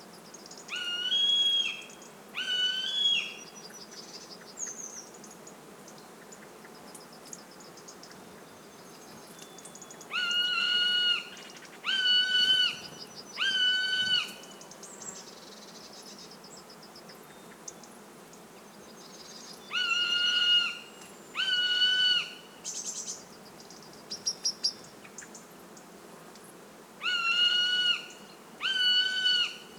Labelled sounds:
Common Buzzard (Buteo buteo)
- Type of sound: begging call